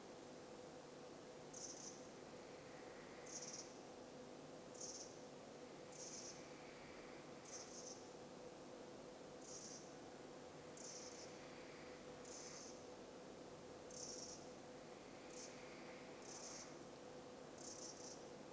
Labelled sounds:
Mistle Thrush (Turdus viscivorus)
- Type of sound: alarm call, call
- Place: Wijk bij Duurstede, Utrecht, Netherlands
- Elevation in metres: 4
- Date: 2020-08-15 06:14
- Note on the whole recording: Nocturnal recording from backyard. Olympus LS12 with two Primo EM172 mics. Mistle Thrush is producing rattles, likely given as alarm as a Barn Owl is calling too, likely at close proximity